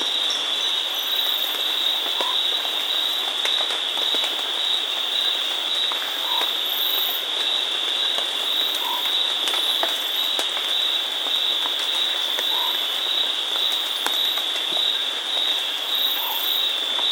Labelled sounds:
Long-whiskered Owlet (Xenoglaux loweryi)
- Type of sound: song